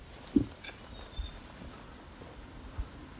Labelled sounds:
Mountain Hawk-Eagle (Nisaetus nipalensis)
- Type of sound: call
- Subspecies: orientalis
- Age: adult
- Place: Dasyueshan IBA, Taichung City, Taiwan
- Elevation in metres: 2000
- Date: 2021-01-02 14:00